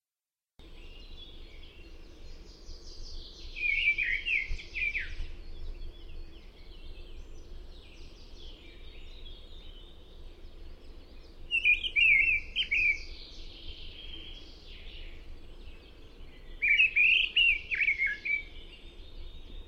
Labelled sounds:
Mistle Thrush (Turdus viscivorus)
- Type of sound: song
- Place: Malá Morava, Jeřáb hill, Czech Republic
- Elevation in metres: 820
- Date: 2012-05-27 09:00